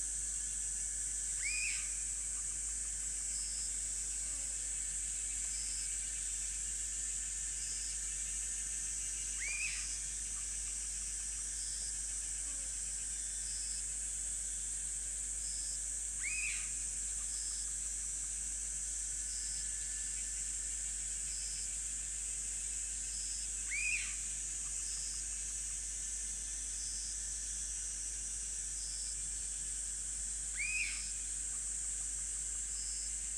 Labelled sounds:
Chinese Bamboo Partridge (Bambusicola thoracicus)
- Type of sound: call
- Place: Qingliang Peak, Hangzhou, Zhejiang, China
- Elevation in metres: 1000
- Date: 2023-07-15 08:00